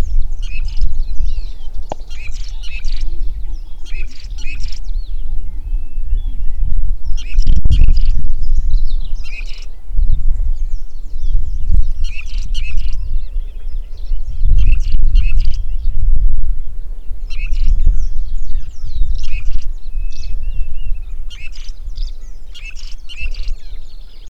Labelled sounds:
Somali Fiscal (Lanius somalicus)
- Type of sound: song